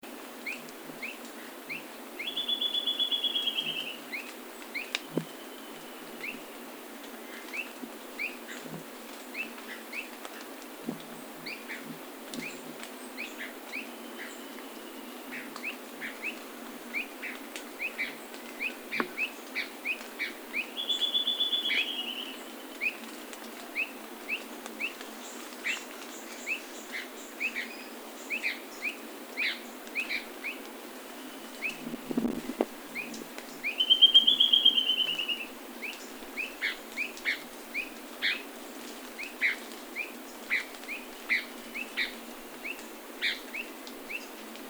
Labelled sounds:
Rufous-backed Antvireo (Dysithamnus xanthopterus)
- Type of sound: call, song
- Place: Serra do Lopo, Extrema, Minas Gerais State, Brazil
- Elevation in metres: 1600
- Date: 2013-03-30 09:00